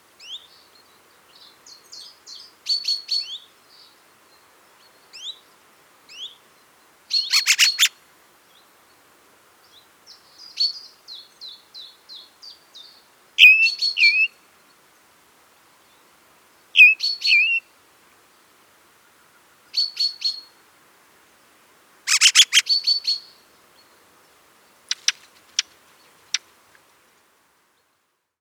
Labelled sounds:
Ring Ouzel (Turdus torquatus)
- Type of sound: call